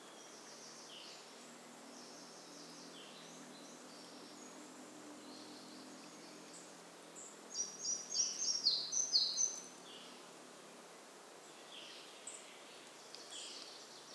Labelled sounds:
Red-breasted Flycatcher (Ficedula parva)
- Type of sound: song